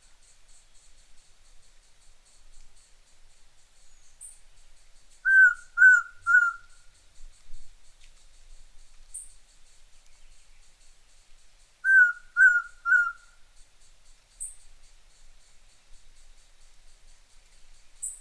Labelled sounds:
East Brazilian Pygmy Owl (Glaucidium minutissimum)
- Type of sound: song